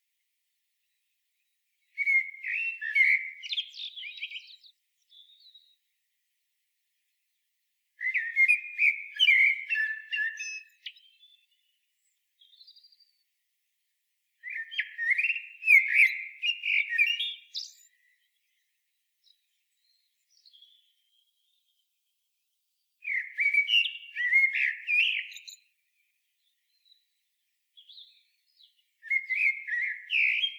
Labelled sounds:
Common Blackbird (Turdus merula)
- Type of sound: song